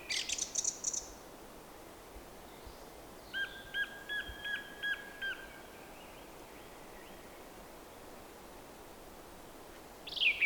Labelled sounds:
Song Thrush (Turdus philomelos)
- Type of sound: song